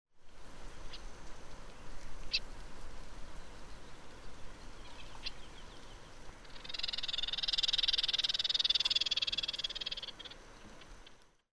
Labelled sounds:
Madagascar Grebe (Tachybaptus pelzelnii)
- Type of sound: call, song
- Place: Bemanevika, Mahajanga, Madagascar
- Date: 2012-10-06 09:00